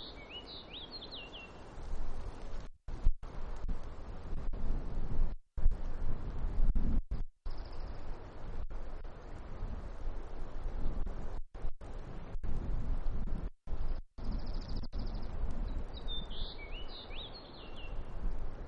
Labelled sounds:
Red Fox Sparrow (Passerella iliaca)
- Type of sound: song